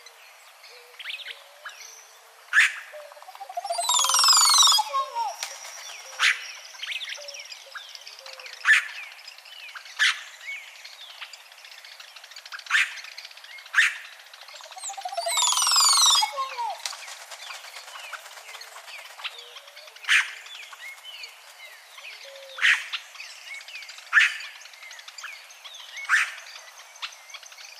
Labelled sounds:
Crested Oropendola (Psarocolius decumanus)
- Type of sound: song
- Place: Caraca Monastery, Minas Gerais, Brazil
- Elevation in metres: 1300
- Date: 2016-09-21 06:30